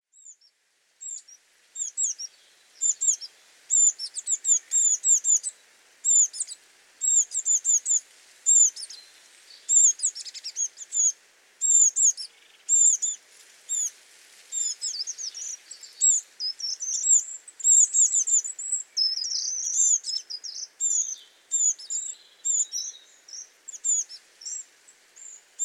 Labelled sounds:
European Crested Tit (Lophophanes cristatus)
- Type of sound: begging call
- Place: Burgohondo - el Tiemblo - Cebreros (Valle del Alberche y Tierra de Pinares) (near Barraco), Ávila, Castilla y León, Spain
- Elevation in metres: 800
- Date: 2021-05-07 17:00